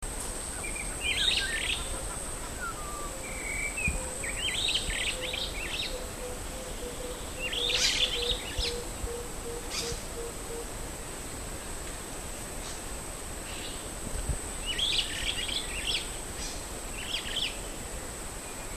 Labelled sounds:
Lesser Blue-eared Starling (Lamprotornis chloropterus)
- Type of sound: call, song
- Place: Hanna, Salamago Distict, S. Omo, Ethiopia
- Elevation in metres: 583
- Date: 2010-02-09